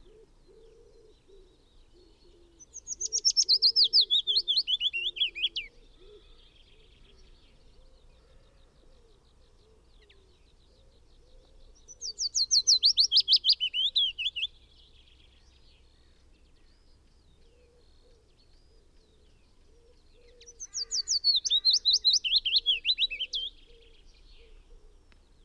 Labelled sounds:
Willow Warbler (Phylloscopus trochilus)
- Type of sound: song